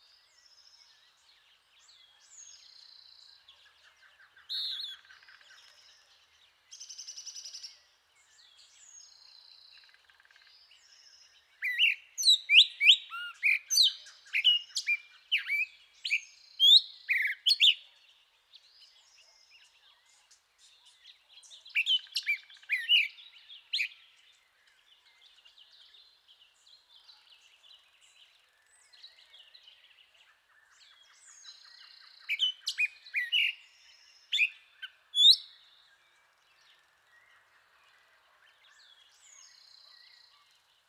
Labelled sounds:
Curve-billed Thrasher (Toxostoma curvirostre)
- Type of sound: song